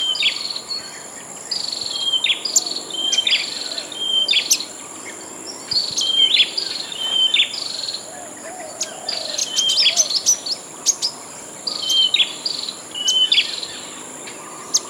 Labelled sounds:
Ashy Tailorbird (Orthotomus ruficeps)
- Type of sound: song
- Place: Near Borneo beach villa, Malaysia
- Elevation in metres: 10
- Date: 2022-08-04 07:48